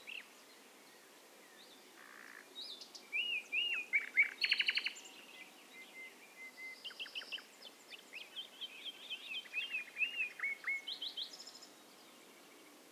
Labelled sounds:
Common Nightingale (Luscinia megarhynchos)
- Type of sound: song